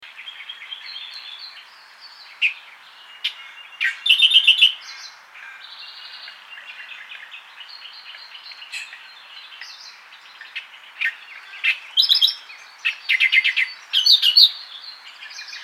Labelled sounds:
Australian Reed Warbler (Acrocephalus australis)
- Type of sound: song
- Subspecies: australis
- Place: Lake Wendouree, Ballarat City, Victoria, Australia
- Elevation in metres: 440
- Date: 2015-10-16 15:14
- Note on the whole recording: Same bird as XC407738